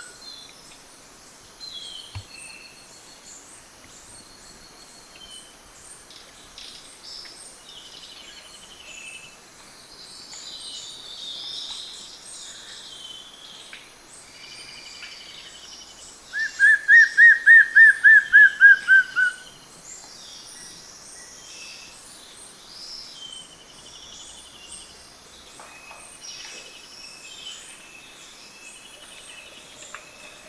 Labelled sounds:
White-streaked Antvireo (Dysithamnus leucostictus)
- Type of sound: song